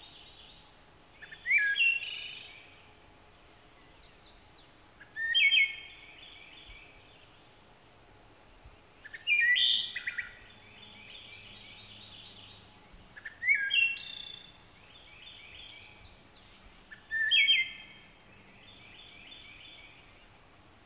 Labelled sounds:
Wood Thrush (Hylocichla mustelina)
- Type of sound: song